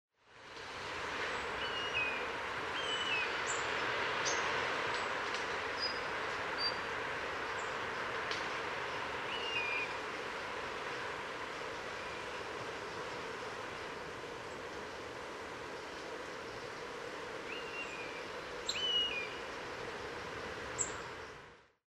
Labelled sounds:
European Honey Buzzard (Pernis apivorus)
- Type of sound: flight call
- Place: Tuin Rijmenam, Antwerpen, Vlaanderen, Belgium
- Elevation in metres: 10
- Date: 2021-08-01 15:45